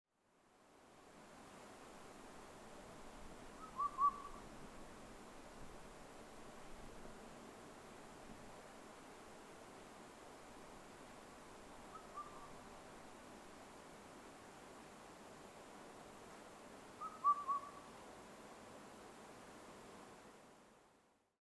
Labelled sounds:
Indian Cuckoo (Cuculus micropterus)
- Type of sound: song
- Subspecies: micropterus
- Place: Tianlin Community, Shanghai, China
- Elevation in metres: 10
- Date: 2022-05-28 01:33